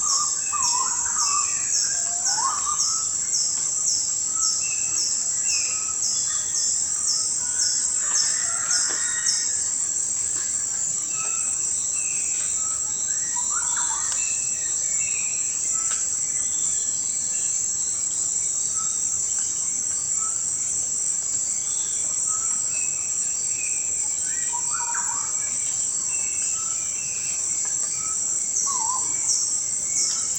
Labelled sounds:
Purple-throated Fruitcrow (Querula purpurata)
- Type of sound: song